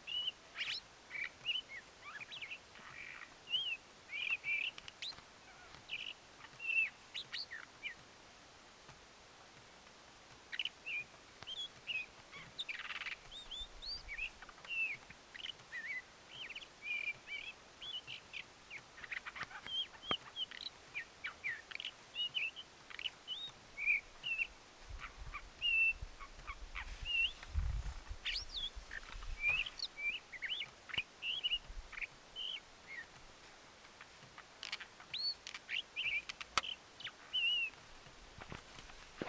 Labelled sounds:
Ant-eating Chat (Myrmecocichla formicivora)
- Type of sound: call